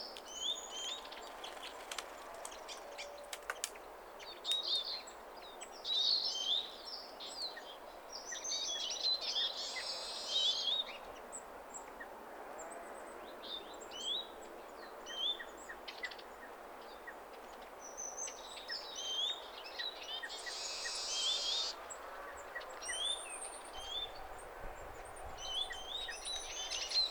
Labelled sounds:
Eurasian Siskin (Spinus spinus)